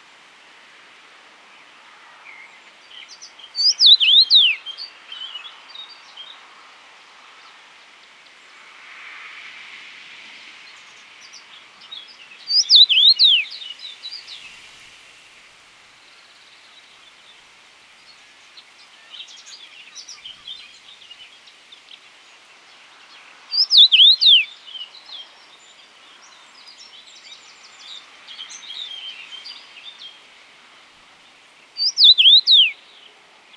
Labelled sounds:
Common Rosefinch (Carpodacus erythrinus)
- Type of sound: song